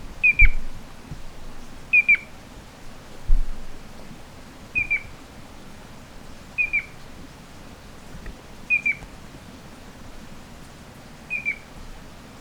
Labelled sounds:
Puno Antpitta (Grallaria sinaensis)
- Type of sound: song
- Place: Keara, La Paz, BO, Bolivia
- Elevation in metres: 3050
- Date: 2006-05-10 13:05